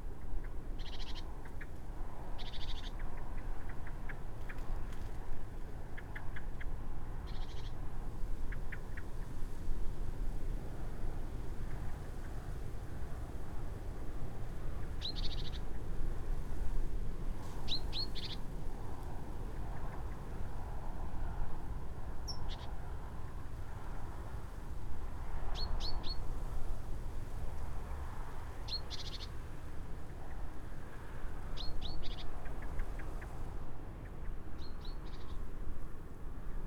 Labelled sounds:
Great Tit (Parus major)
- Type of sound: call